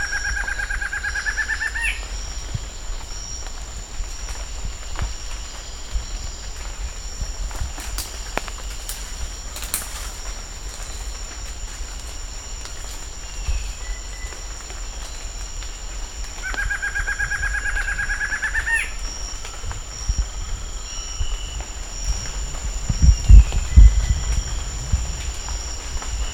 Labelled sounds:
Black-crowned Antshrike (Thamnophilus atrinucha)
- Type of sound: song